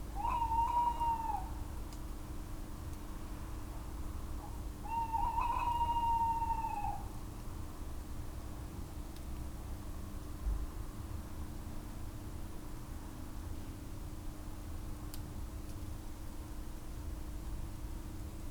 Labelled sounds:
Tawny Owl (Strix aluco)
- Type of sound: call